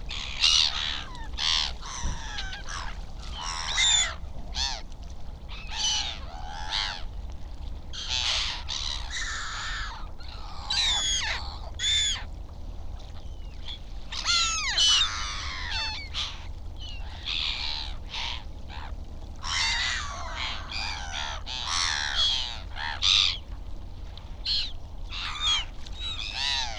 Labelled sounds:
Black-headed Gull (Chroicocephalus ridibundus)
- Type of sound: Different vocalizations